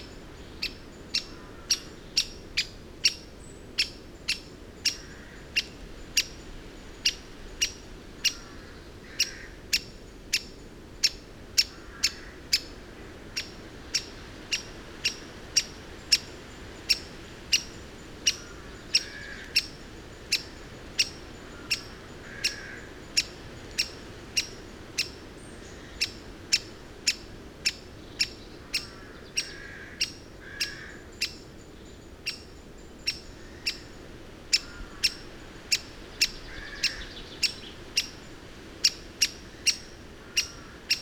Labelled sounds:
Great Spotted Woodpecker (Dendrocopos major)